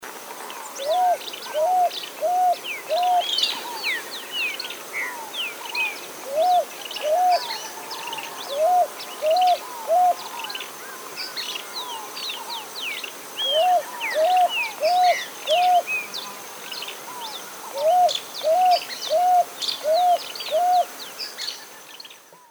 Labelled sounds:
Picui Ground Dove (Columbina picui)
- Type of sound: song
- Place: Manga, Minas Gerais, Brazil
- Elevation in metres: 550
- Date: 2002-02-08 15:02
- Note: Caatinga beside road from Manga to Itacarambi